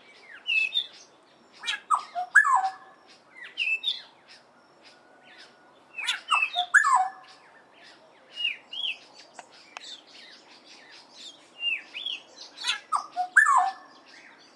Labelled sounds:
Black-headed Oriole (Oriolus larvatus)
- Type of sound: song